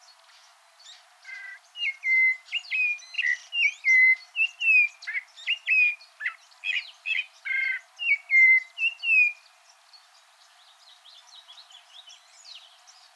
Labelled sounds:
Rufous-bellied Thrush (Turdus rufiventris)
- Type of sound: song